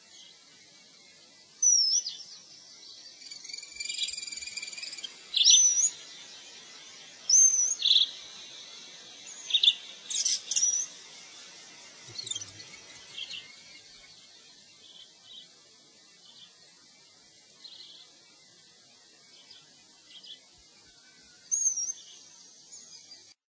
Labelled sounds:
Crested Becard (Pachyramphus validus)